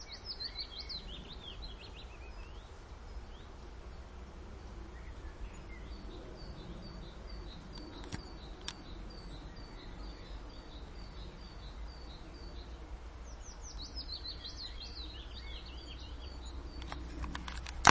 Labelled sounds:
Willow Warbler (Phylloscopus trochilus)
- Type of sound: song
- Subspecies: trochilus
- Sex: male
- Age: adult
- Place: Gmina Kęty (near Kęty), Powiat oświęcimski, Małopolskie, Poland
- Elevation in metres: 280
- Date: 2021-05-06 17:20